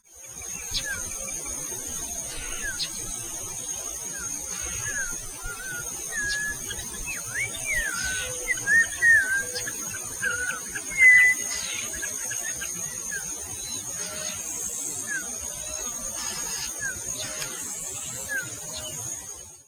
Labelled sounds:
Audubon's Oriole (Icterus graduacauda)
- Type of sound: song
- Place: Sacahuistale Flats, Willacy County, Texas, United States
- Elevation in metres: 10
- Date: 2017-09-16 08:00
- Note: Used noise reduction to filter out hiss, hence the "outer-spacey" quality. This bird is considered "rare" in this area, so a low-quality recording was better than nothing